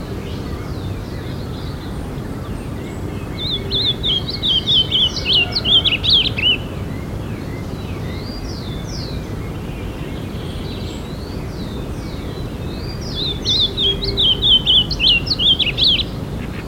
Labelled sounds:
Ultramarine Grosbeak (Cyanoloxia brissonii)
- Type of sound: song